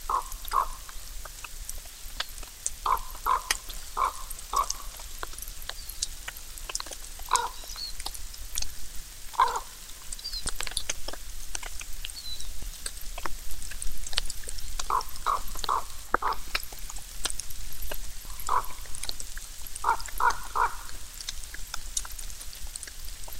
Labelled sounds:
Northern Raven (Corvus corax)
- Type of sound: call